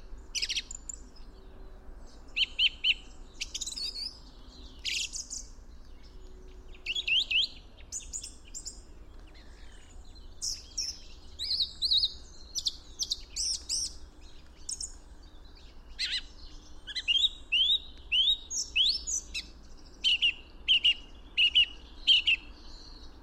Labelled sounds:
Song Thrush (Turdus philomelos)
- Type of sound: song